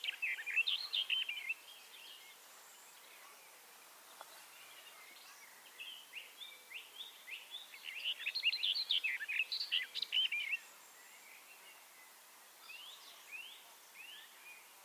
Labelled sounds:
Barred Warbler (Curruca nisoria)
- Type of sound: song